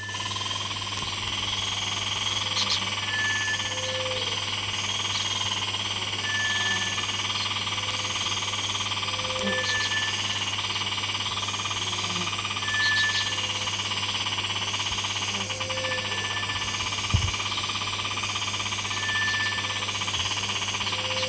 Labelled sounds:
Bamboo Foliage-gleaner (Anabazenops dorsalis)
- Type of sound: song
- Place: Peru Cocha Cashu Biological Station, Manu National Park, Peru
- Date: 2010-09-28